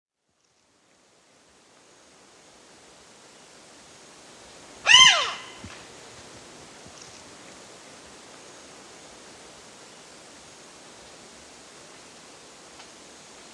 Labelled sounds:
Guianan Cock-of-the-rock (Rupicola rupicola)
- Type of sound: call
- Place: La Escalera, Sierra de Lema, Bolívar, Venezuela
- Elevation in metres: 1200
- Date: 2006-12-03 11:00